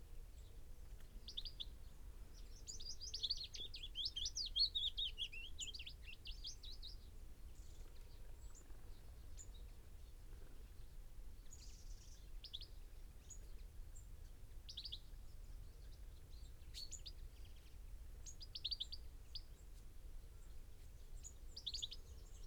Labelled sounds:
Willow Warbler (Phylloscopus trochilus)
- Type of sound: song
- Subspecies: trochilus
- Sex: male
- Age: adult
- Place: Ryedale District (near Helperthorpe), North Yorkshire, England, United Kingdom
- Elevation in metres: 80
- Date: 2020-08-18 06:30
- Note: Willow warbler song ... dpa 4060s in parabolic to MixPre 3 ... not edited ... background noise